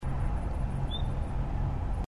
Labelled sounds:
Common Nightingale (Luscinia megarhynchos)
- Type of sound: nocturnal flight call
- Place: Bremerhaven, Bremen, Germany
- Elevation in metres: 10
- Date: 2023-09-04 02:00
- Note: Confirmed as most probable Nightingale and not Common redstart. Birdnet also goes 100% for Nightingale